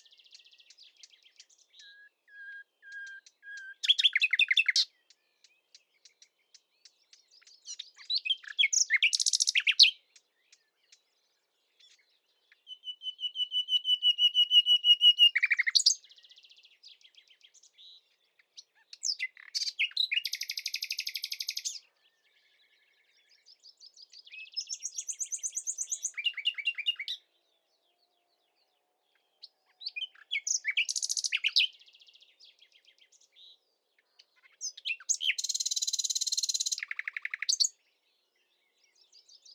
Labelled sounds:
Common Nightingale (Luscinia megarhynchos)
- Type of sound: song